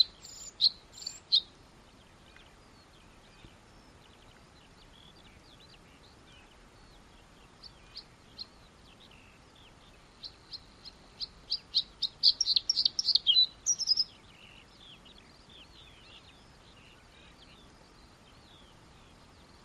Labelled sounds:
Bluethroat (Luscinia svecica)
- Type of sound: song